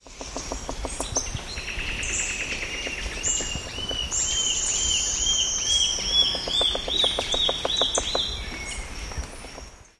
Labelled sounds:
Grey Antwren (Myrmotherula menetriesii)
- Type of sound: song
- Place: Rio Grande forest reserve, Bolívar, Venezuela
- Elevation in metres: 160
- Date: 2015-02-01 00:00